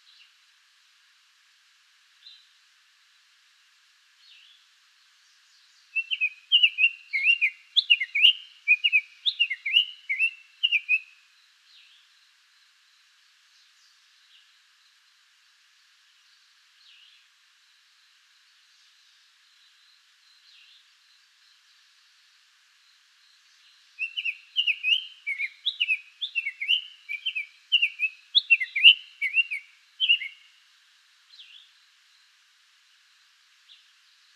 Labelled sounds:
Summer Tanager (Piranga rubra)
- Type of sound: song